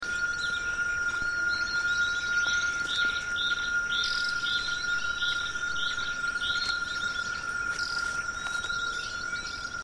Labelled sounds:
Common Tody-Flycatcher (Todirostrum cinereum)
- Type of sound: call, song
- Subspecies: cearae
- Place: Paragominas, PA, Brazil, Bacia 245
- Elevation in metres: 245
- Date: 2010-10-08 05:49
- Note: overgrown cattle pasture